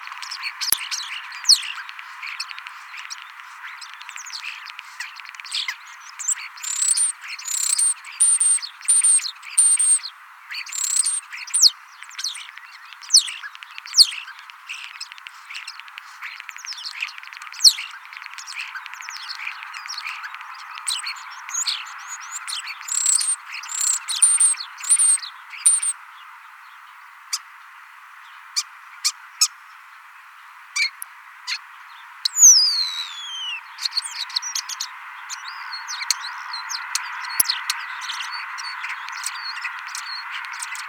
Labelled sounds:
Common Starling (Sturnus vulgaris)
- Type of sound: song
- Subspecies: vulgaris
- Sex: male
- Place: Howth Port (near Dublin), Fingal, County Dublin, Ireland
- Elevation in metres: 0
- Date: 2017-01-24 10:00
- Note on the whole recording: song of male recorded from 3-4 m distance